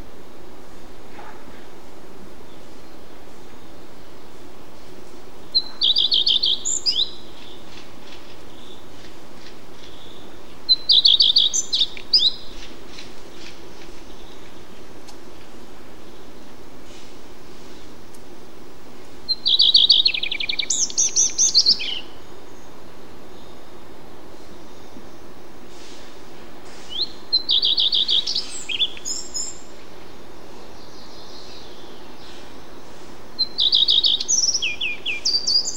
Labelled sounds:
Common Redstart (Phoenicurus phoenicurus)